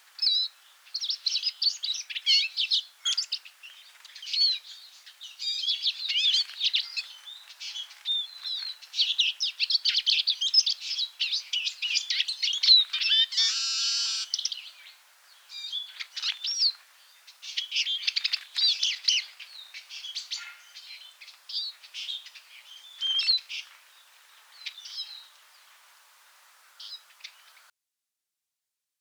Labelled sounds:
Eurasian Siskin (Spinus spinus)